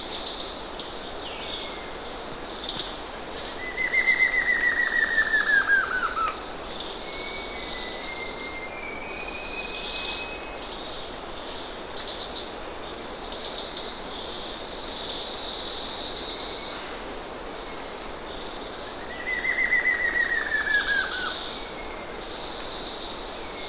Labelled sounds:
Plain-brown Woodcreeper (Dendrocincla fuliginosa)
- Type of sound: song
- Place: Lower escalera, Bolivar, Venezuela
- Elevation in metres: 200
- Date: 2002-08-02 08:00
- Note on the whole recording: ID certainty 100%. (Archiv. tape 158 side A track 22 seq. A)